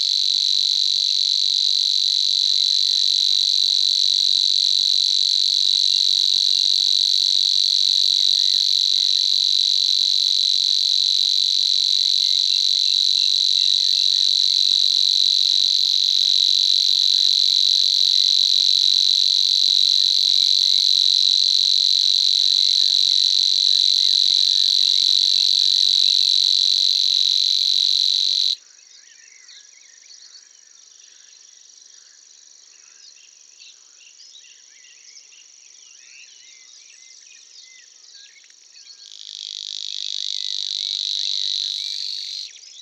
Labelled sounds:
Savi's Warbler (Locustella luscinioides)
- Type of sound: song